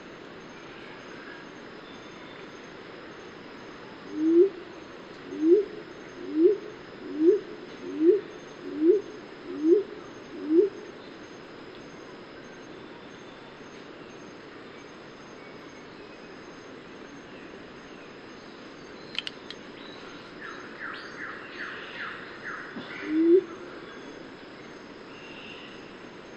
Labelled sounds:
Superb Fruit Dove (Ptilinopus superbus)
- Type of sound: song